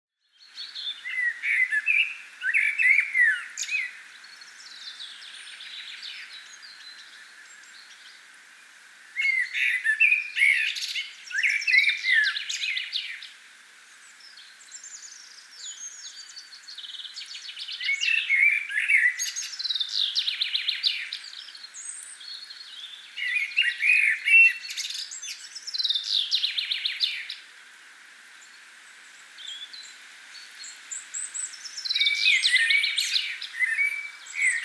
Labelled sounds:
Common Blackbird (Turdus merula)
- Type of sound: song
- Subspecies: merula
- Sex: male
- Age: adult
- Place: Trebišov, Košický kraj, Slovakia
- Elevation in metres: 110
- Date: 2019-04-15 11:30